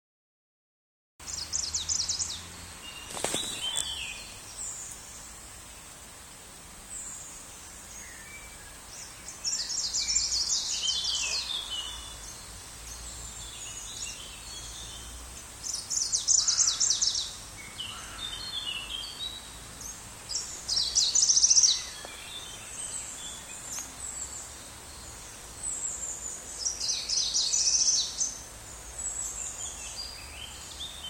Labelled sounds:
Greenish Warbler (Phylloscopus trochiloides)
- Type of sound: song
- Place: Olsztyn, Olsztyn County, Warmian-Masurian Voivodeship, Poland
- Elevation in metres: 110
- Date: 2014-06-07 08:34